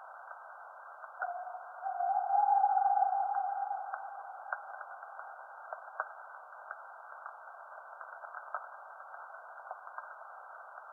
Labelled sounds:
Tawny Owl (Strix aluco)
- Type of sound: song